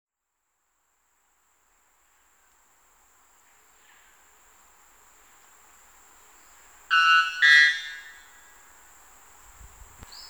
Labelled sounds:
White Bellbird (Procnias albus)
- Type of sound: song
- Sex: male
- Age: adult
- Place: Mucajaí, Roraima, Brazil
- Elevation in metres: 280
- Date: 2022-01-13 09:44